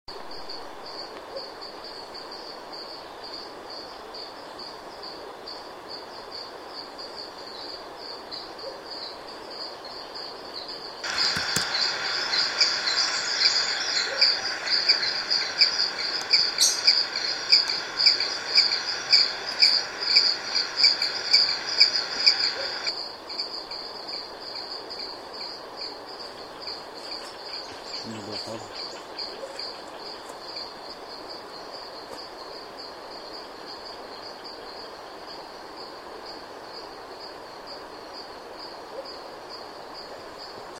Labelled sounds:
Pitta-like Ground Roller (Atelornis pittoides)
- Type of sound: call
- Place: Ranomafana National Park, Haute Matsiatra, Fianarantsoa, Madagascar
- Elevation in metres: 1200
- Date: 2013-11-15 10:00